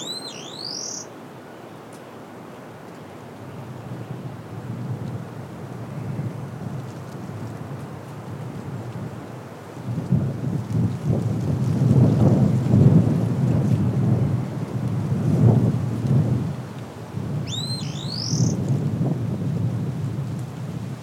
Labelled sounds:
Golden-browed Chat-Tyrant (Silvicultrix pulchella)
- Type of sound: call